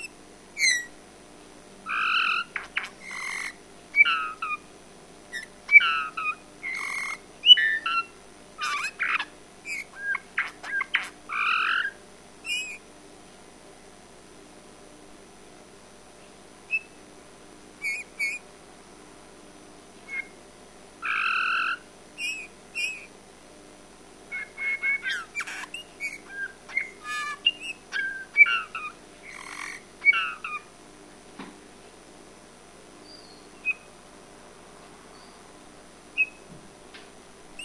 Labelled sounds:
Eurasian Bullfinch (Pyrrhula pyrrhula)